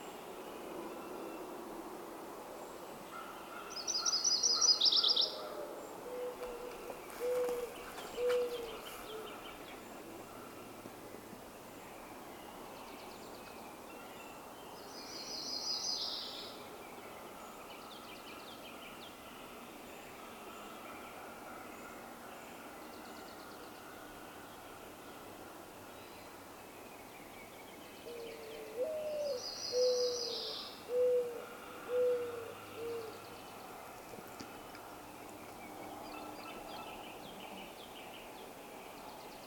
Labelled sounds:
Myrtle Warbler (Setophaga coronata)